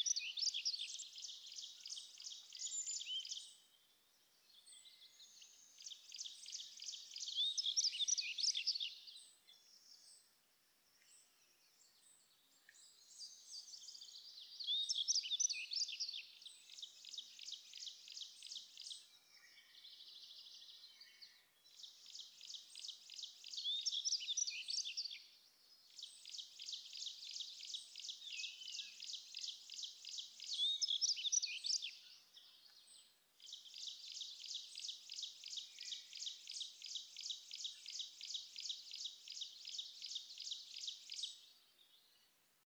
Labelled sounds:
Yellow-throated Bunting (Emberiza elegans)
- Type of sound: song